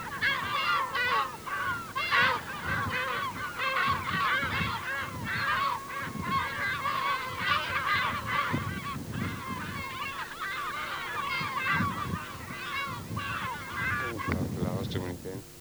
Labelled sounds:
Kelp Gull (Larus dominicanus)
- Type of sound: call